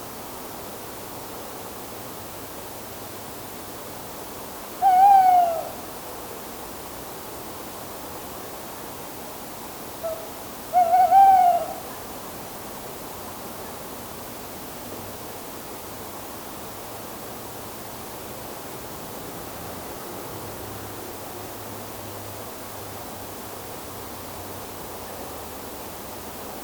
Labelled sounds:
Tawny Owl (Strix aluco)
- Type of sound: song
- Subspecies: aluco
- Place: Vila, Encamp, Andorra
- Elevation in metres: 1700
- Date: 2022-03-09 20:30
- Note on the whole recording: Recorded near the device